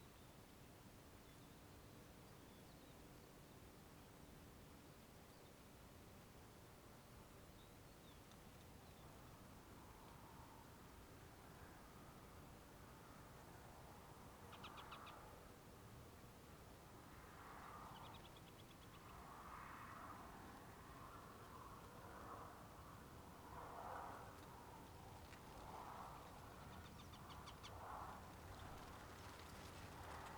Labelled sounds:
Montagu's Harrier (Circus pygargus)